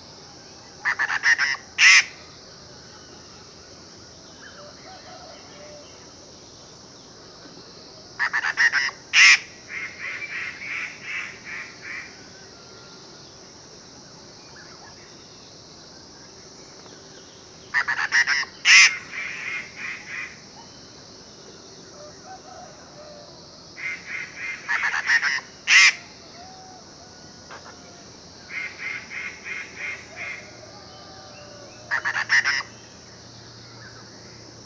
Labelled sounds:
Grey Treepie (Dendrocitta formosae)
- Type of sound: call